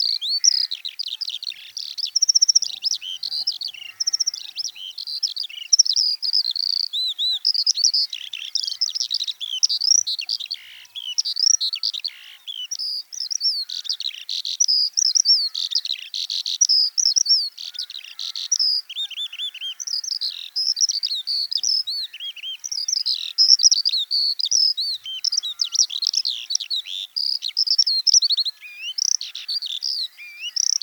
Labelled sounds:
Eurasian Skylark (Alauda arvensis)
- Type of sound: song